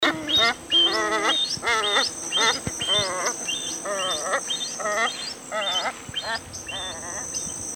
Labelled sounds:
Orinoco Goose (Neochen jubata)
- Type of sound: flight call
- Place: Ilha do Palhal, Rio Branco, Parque Nacional do Viruá, Caracaraí, Roraima, Brazil
- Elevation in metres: 50
- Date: 2010-12-07 09:00